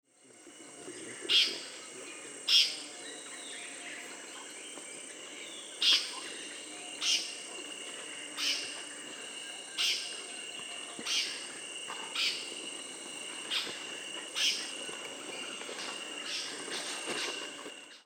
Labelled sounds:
Blue-billed Malimbe (Malimbus nitens)
- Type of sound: call
- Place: Ankasa NR, Ghana
- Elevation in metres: 100
- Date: 2017-11-08 10:41